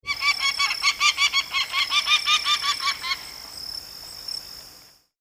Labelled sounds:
Peregrine Falcon (Falco peregrinus)
- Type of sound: flight call
- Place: Little Big Econ SF - Brumley Rd. Trailhead, Seminole County, Florida, United States
- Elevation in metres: 10
- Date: 2017-03-02 08:09
- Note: removed by a Bald Eagle from its perch, poorly seen but I saw an immature Peregrine Falcon not long after which I presume is the same bird